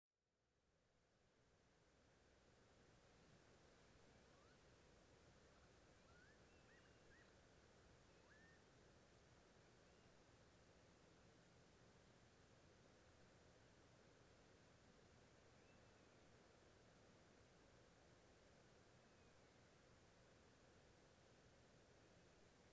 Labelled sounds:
European Golden Plover (Pluvialis apricaria)
- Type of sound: nocturnal flight call, song
- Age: adult
- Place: Rùm, Highland Council, Scotland, United Kingdom
- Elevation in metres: 10
- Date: 2022-03-16 21:25